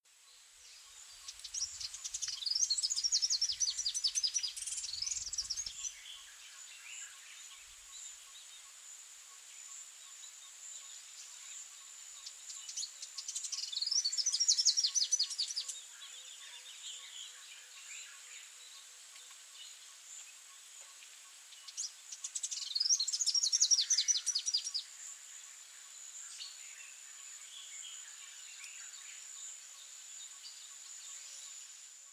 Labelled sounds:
Olive-bellied Sunbird (Cinnyris chloropygius)
- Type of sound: song
- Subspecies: chloropygius
- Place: Obala, Centre, Cameroon
- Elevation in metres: 550
- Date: 2014-12-13 11:30